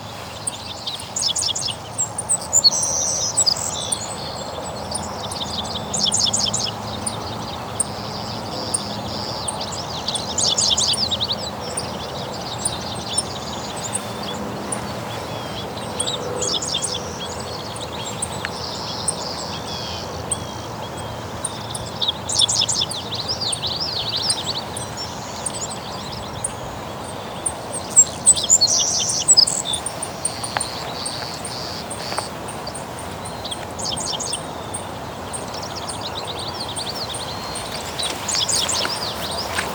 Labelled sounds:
Savannah Sparrow (Passerculus sandwichensis)
- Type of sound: song
- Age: adult
- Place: Battle Creek Upper Afton (near Maplewood), Ramsey County, Minnesota, United States
- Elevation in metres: 300
- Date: 2023-06-25 6:38
- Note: natural vocalization from a beautiful medium tall grass wet field